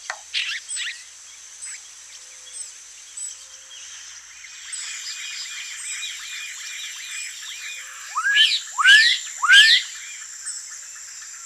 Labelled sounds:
Black-capped Donacobius (Donacobius atricapilla)
- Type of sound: song